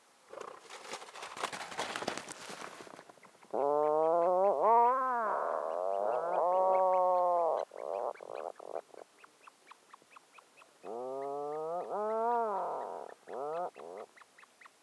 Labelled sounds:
Atlantic Puffin (Fratercula arctica)
- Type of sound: call, flight call, song
- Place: Höfn, Iceland
- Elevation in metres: 0
- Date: 2018-08-04 22:00